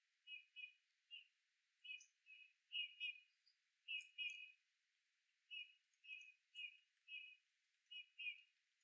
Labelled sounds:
Eurasian Bullfinch (Pyrrhula pyrrhula)
- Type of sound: call
- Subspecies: pyrrhula
- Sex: male
- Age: adult
- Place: Oder-Spree (near Storkow (Mark)), Brandenburg, Germany
- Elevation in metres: 40
- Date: 2023-11-25 09:06